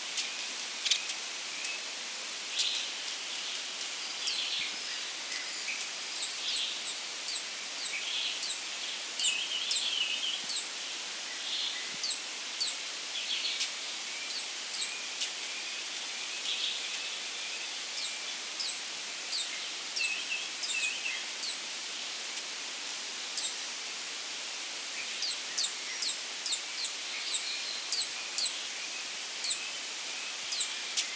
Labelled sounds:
Versicolored Emerald (Chrysuronia versicolor)